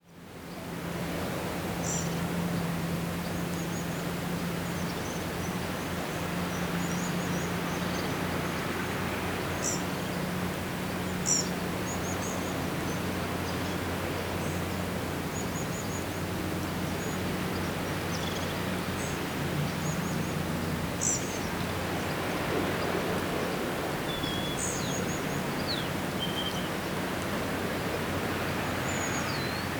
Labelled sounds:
European Pied Flycatcher (Ficedula hypoleuca)
- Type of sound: call
- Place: Lagoa da Aldeia Nova, Vila Real de Santo António, Faro, Portugal
- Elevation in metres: 0
- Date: 2022-09-11 10:47